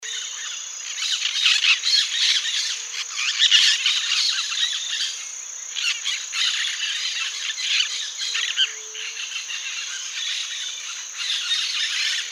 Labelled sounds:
Orange-fronted Parakeet (Eupsittula canicularis)
- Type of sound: call
- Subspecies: canicularis
- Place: Paval, Chiapas, Mexico
- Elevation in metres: 500
- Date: 2015-03-29 08:49
- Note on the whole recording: perched flock